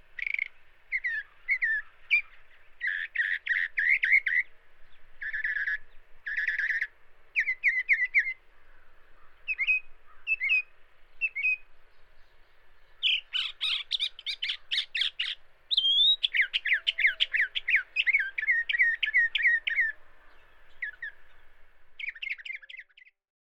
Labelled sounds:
Northern Mockingbird (Mimus polyglottos)
- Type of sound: song